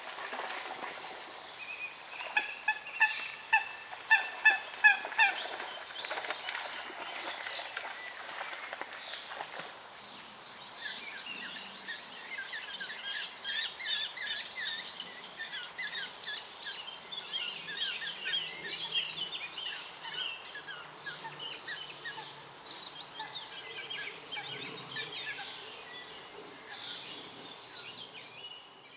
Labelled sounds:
Eurasian Coot (Fulica atra)
- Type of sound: call
- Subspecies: atra
- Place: Crassy, Divonne, Ain, France
- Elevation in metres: 460
- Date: 2014-04-30 10:30
- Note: Two birds fighting